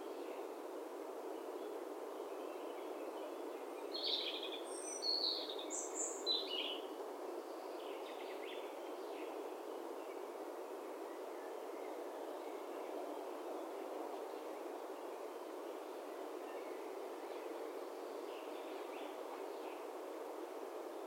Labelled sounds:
European Robin (Erithacus rubecula)
- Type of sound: song